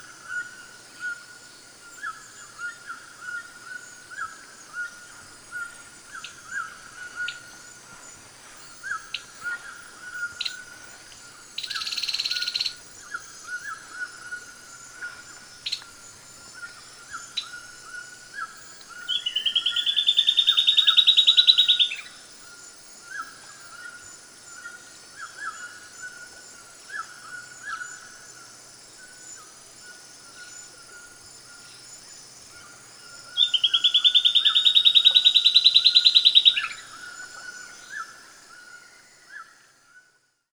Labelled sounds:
Silvered Antbird (Sclateria naevia)